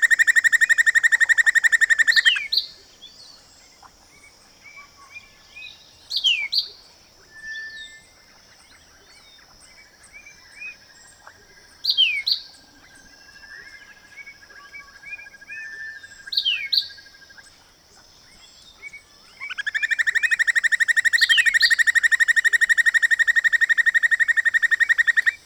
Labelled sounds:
White-necked Puffbird (Notharchus hyperrhynchus)
- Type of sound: song